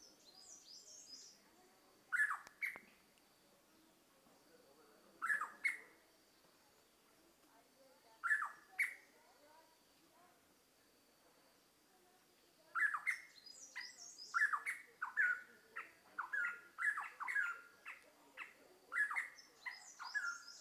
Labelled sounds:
Rusty-cheeked Scimitar Babbler (Erythrogenys erythrogenys)
- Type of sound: call